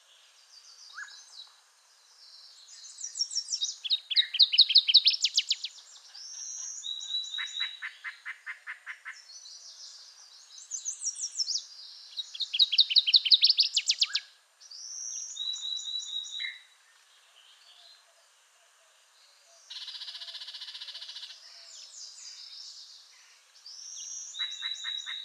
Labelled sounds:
Northern Waterthrush (Parkesia noveboracensis)